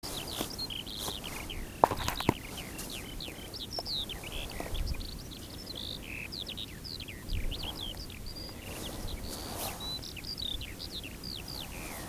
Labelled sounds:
Eurasian Skylark (Alauda arvensis)
- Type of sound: song
- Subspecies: cantarella
- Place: Ayteke Bi District, Aktobe, Kazakhstan
- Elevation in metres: 190
- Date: 2014-04-28 17:00